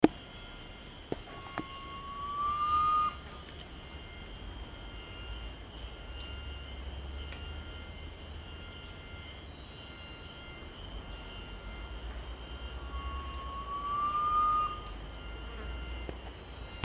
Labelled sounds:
Garnet Pitta (Erythropitta granatina)
- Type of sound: song
- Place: Lenggor Forest Reserve, Johor, Malaysia
- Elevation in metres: 60
- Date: 2022-06-18 12:30